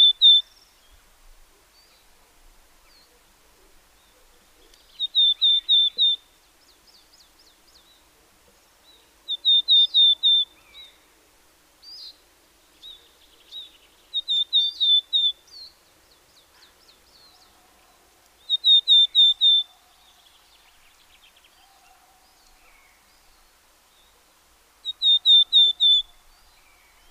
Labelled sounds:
Willow Tit (Poecile montanus)
- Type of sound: song